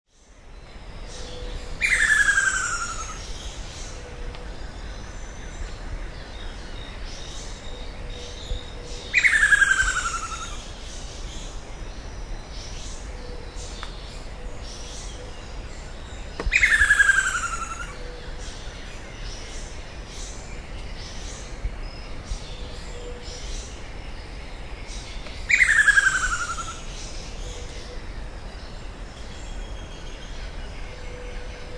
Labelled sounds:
Amazonian Barred Woodcreeper (Dendrocolaptes certhia)
- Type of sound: song
- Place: Amazonia Lodge, Alto Madre de Dios, Peru
- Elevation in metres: 550
- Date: 2010-10-04 05:15
- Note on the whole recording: Not seen well. Possibly D. picumnus, but I don't think so